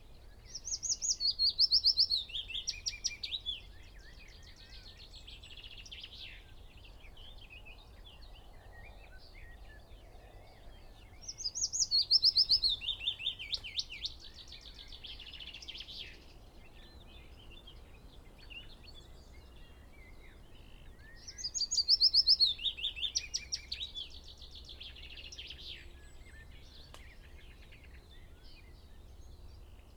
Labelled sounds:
Willow Warbler (Phylloscopus trochilus)
- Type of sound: song